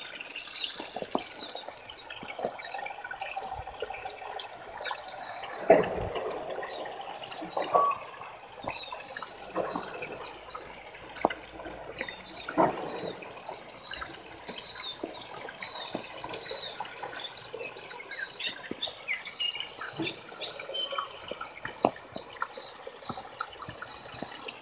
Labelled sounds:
Great Swallow-tailed Swift (Panyptila sanctihieronymi)
- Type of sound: song